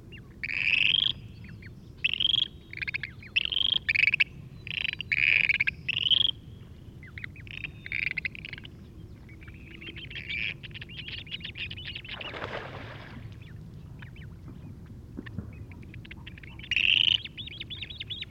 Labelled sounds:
Clark's Grebe (Aechmophorus clarkii)